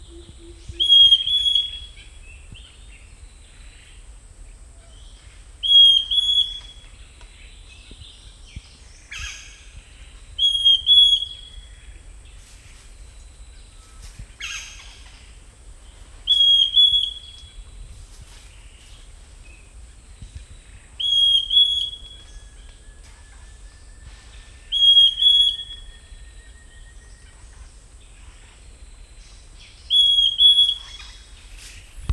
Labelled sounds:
Spot-necked Babbler (Stachyris strialata)
- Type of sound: song
- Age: adult
- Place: Kaeng Krachan National Park, Ban Krang, KM 15-18, Phetchaburi, Thailand
- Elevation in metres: 320
- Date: 2023-07-01 16:15